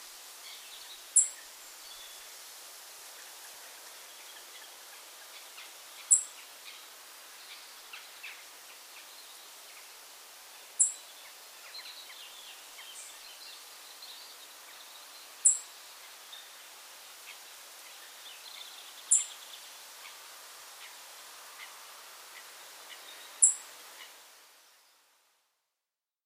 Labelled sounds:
Song Thrush (Turdus philomelos)
- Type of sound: call
- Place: Ashton Keynes, Wiltshire, England, United Kingdom
- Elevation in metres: 80
- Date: 2014-10-14 10:00